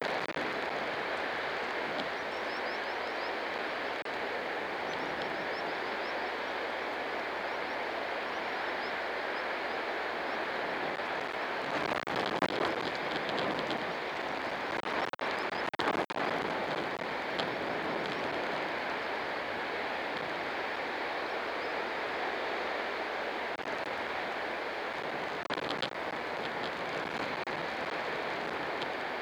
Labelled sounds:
Common Sandpiper (Actitis hypoleucos)
- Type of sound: nocturnal flight call